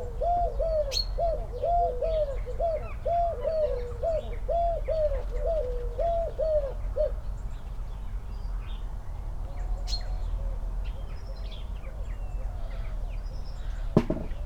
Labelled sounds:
Eurasian Collared Dove (Streptopelia decaocto)